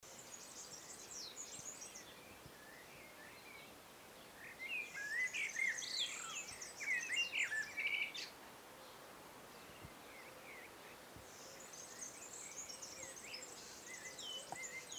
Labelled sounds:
European Serin (Serinus serinus)
- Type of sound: song
- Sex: male
- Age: adult
- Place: Reims, Marne, Grand Est, France
- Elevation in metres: 100
- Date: 2020-06-01 11:00